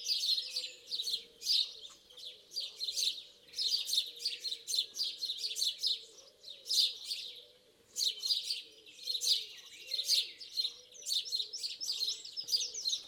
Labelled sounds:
Eurasian Tree Sparrow (Passer montanus)
- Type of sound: call